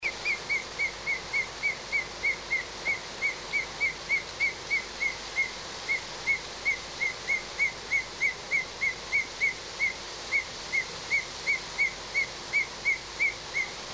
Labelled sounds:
Smoky Bush Tyrant (Myiotheretes fumigatus)
- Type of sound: call
- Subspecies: cajamarcae
- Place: Huánuco: Carpish Tunnel, Peru
- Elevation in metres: 2760
- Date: 1983-08-08